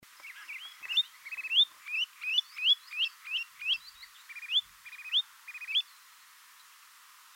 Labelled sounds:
Spotted Sandpiper (Actitis macularius)
- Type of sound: call, flight call
- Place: Glen Haven, Leelanau County, Michigan, United States
- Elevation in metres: 180
- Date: 2016-05-30 12:00